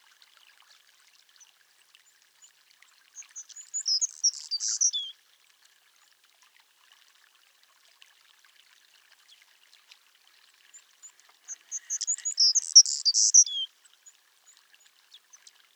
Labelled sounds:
Savannah Sparrow (Passerculus sandwichensis)
- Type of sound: song